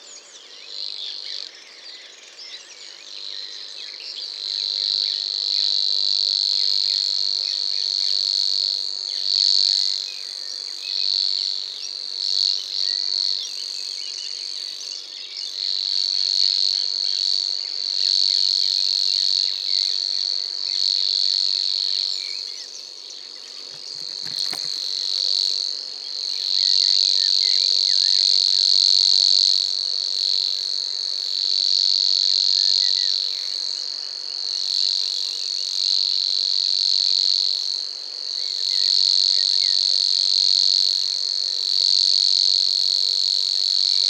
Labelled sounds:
Savi's Warbler (Locustella luscinioides)
- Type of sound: call, flight call, song
- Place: Gif-sur-Yvette, Essonne, Île-de-France, France
- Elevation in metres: 70
- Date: 2020-05-30 05:30